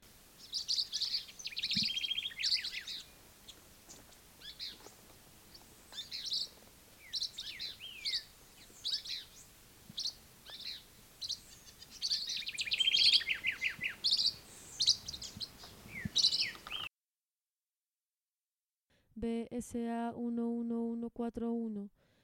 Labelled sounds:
Pale-breasted Spinetail (Synallaxis albescens)
- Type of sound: call
- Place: Caldas, Norcasia, Corregimiento de Norcasia-La Acacia-Campamento Miel 1, Colombia
- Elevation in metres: 571
- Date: 1994-03-16